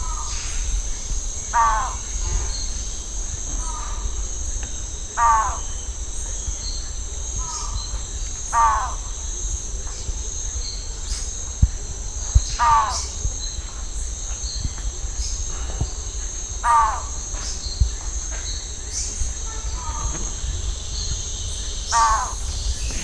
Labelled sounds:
Broad-billed Motmot (Electron platyrhynchum)
- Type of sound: call
- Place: Casa Calateas, Costa Rica
- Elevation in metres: 140
- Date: 2016-10-15 05:00